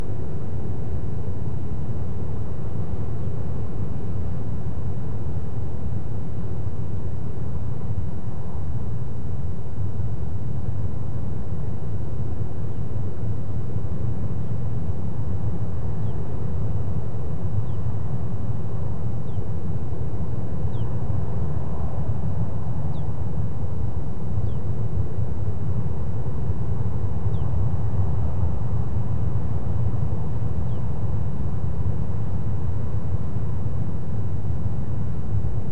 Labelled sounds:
Snow Bunting (Plectrophenax nivalis)
- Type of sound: flight call
- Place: Tory Island, County Donegal, County Donegal, Ireland
- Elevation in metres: 10
- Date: 2021-10-20 08:30